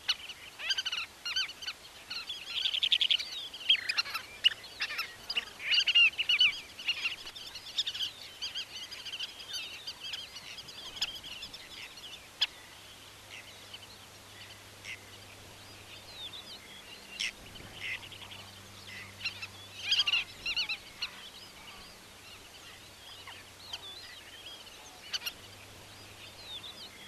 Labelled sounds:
Collared Pratincole (Glareola pratincola)